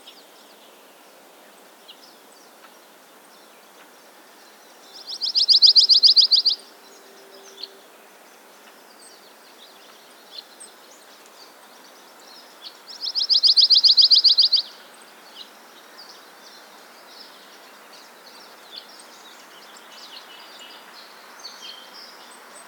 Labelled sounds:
Dark-eyed Junco (Junco hyemalis)
- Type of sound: song